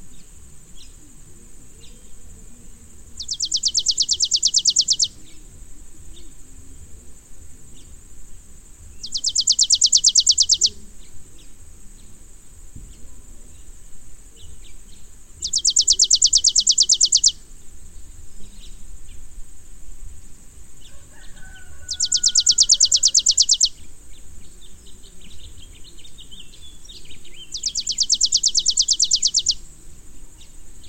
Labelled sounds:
Chipping Sparrow (Spizella passerina)
- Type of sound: song